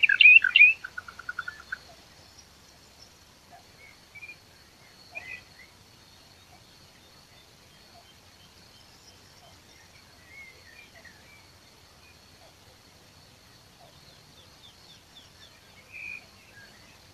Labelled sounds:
Eastern Orphean Warbler (Curruca crassirostris)
- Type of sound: song